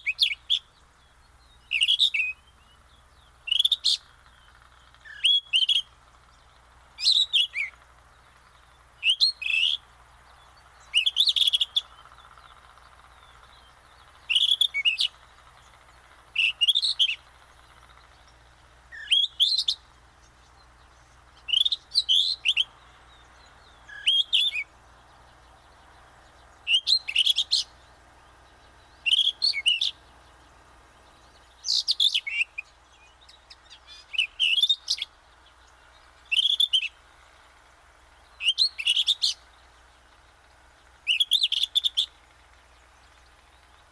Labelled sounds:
Rufous-tailed Scrub Robin (Cercotrichas galactotes)
- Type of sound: song